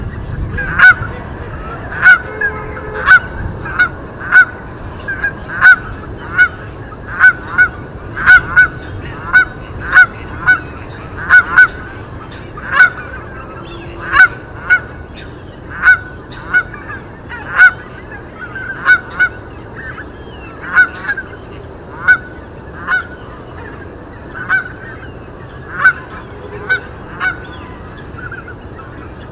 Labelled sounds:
Canada Goose (Branta canadensis)
- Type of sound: call
- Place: Benschop, Montfoort, Utrecht, Netherlands
- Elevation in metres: 0
- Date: 2021-01-23 09:45